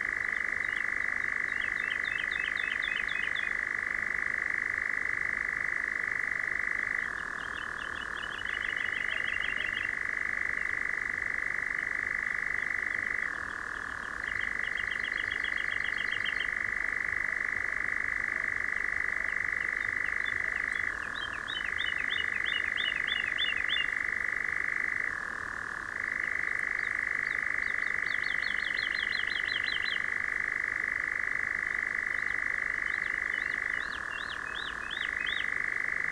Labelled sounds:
European Nightjar (Caprimulgus europaeus)
- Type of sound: song